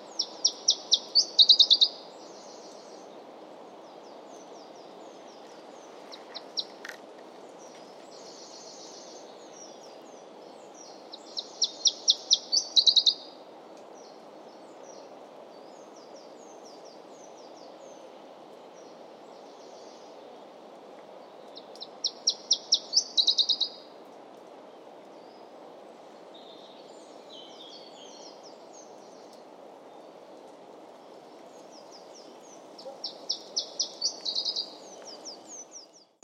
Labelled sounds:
Iberian Chiffchaff (Phylloscopus ibericus)
- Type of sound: song